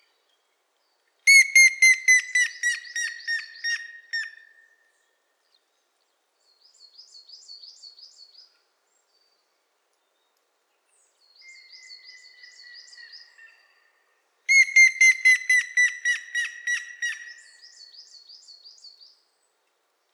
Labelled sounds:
Grey-headed Woodpecker (Picus canus)
- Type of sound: song
- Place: Włodawa (near Żłobek), włodawski, lubelskie, Poland
- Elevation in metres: 160
- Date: 2019-03-21 09:00